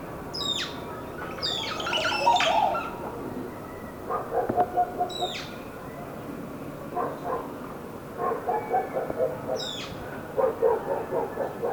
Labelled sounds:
Montezuma Oropendola (Psarocolius montezuma)
- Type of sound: song